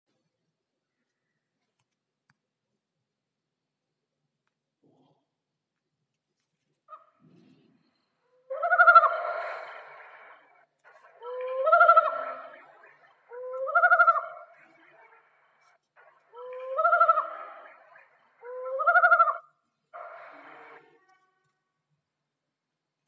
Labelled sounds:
Mottled Wood Owl (Strix ocellata)
- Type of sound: call, song
- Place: Payyavoor, Kannur, Kerala, India
- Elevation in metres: 50
- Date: 2022-10-26 05:00